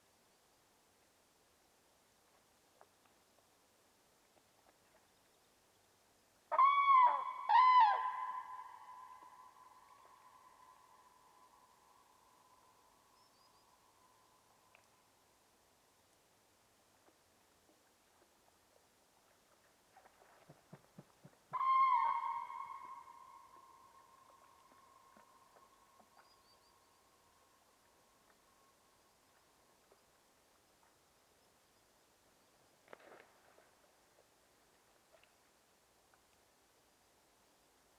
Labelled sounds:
Common Crane (Grus grus)
- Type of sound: call